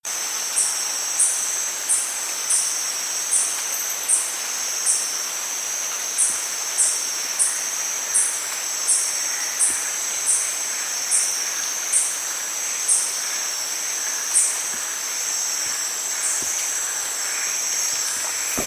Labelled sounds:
Purple Honeycreeper (Cyanerpes caeruleus)
- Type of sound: call
- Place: Kourou, piste de la Montagne Plomb, French Guiana
- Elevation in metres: 10
- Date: 2019-04-30 07:00